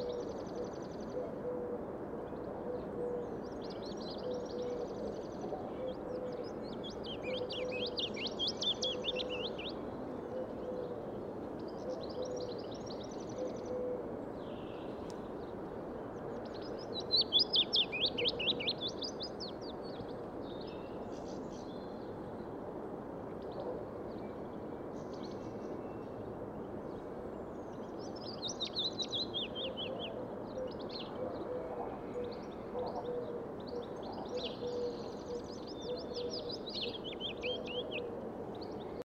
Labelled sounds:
Willow Warbler (Phylloscopus trochilus)
- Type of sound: song